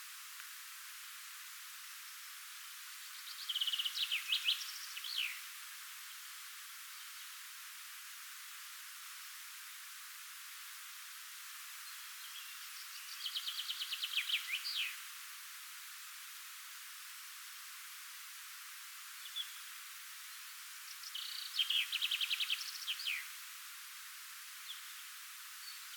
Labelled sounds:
Common Chaffinch (Fringilla coelebs)
- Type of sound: song